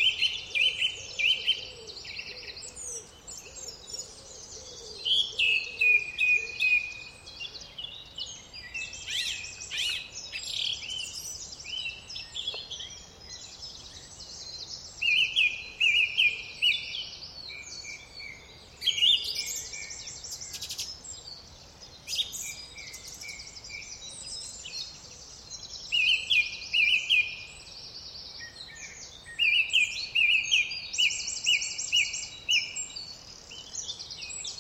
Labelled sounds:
Song Thrush (Turdus philomelos)
- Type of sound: song